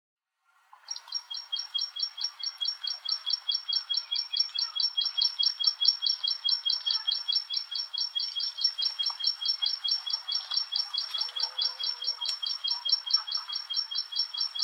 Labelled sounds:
Plain Prinia (Prinia inornata)
- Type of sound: song
- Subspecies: extensicauda
- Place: Erhaiyue Wetland Park, Dali, Yunnan, China
- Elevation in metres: 2000
- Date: 2021-07-19 12:30